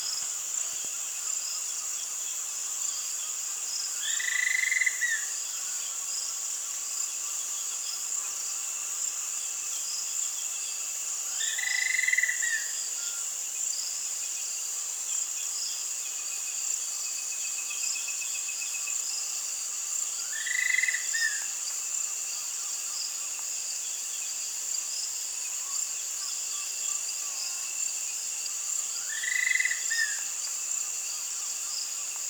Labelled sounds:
Spotted Honeyguide (Indicator maculatus)
- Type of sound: song
- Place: Ankasa Game Reserve, Ghana
- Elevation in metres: 80
- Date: 2018-04-28 18:00